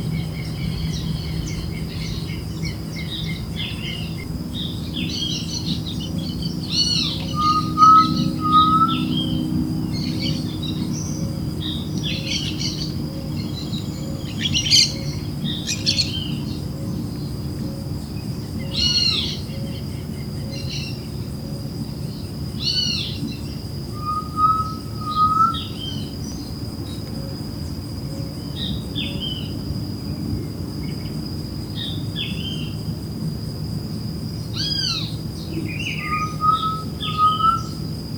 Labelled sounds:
Undulated Tinamou (Crypturellus undulatus)
- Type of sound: song